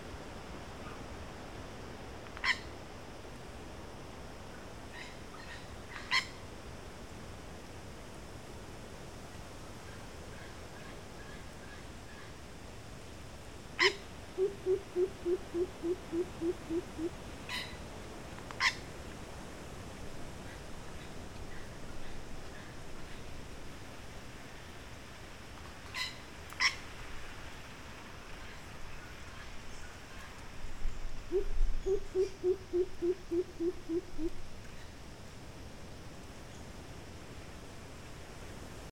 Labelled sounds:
Pheasant Coucal (Centropus phasianinus)
- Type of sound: call